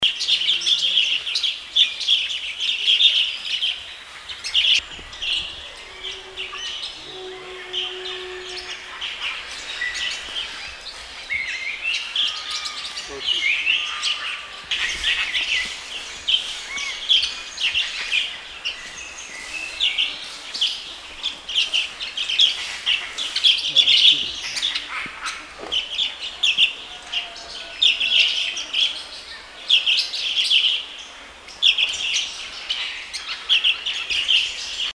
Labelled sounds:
Grey-headed Lovebird (Agapornis canus)
- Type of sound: call
- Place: Ankarafantsika National Park, Mahajanga Province, Madagascar
- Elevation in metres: 180
- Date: 2013-12-04 10:30